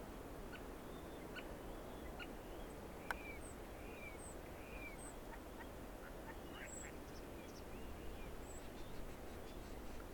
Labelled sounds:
Common Starling (Sturnus vulgaris)